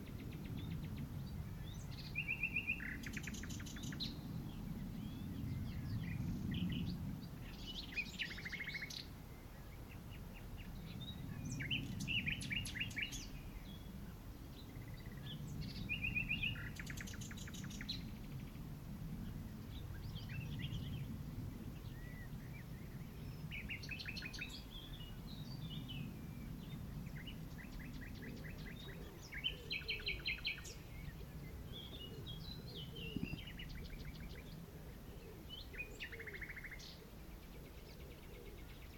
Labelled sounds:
Common Nightingale (Luscinia megarhynchos)
- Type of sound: song